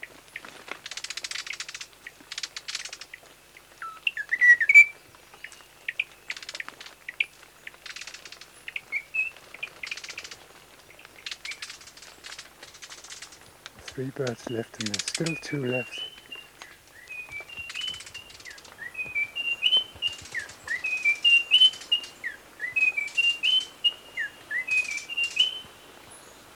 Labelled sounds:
Munchique Wood Wren (Henicorhina negreti)